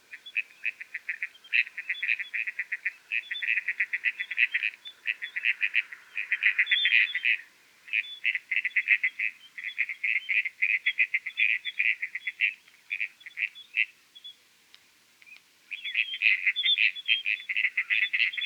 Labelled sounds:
Gadwall (Mareca strepera)
- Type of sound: call, nocturnal flight call
- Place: Radonvilliers, Aube, Grand Est, France
- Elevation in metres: 140
- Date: 2022-01-01 00:00